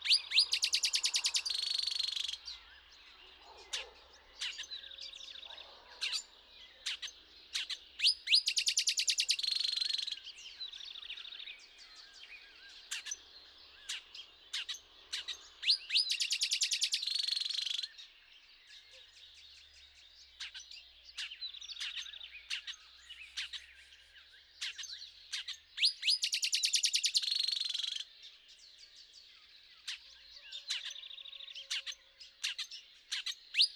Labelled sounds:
White-throated Towhee (Melozone albicollis)
- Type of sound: song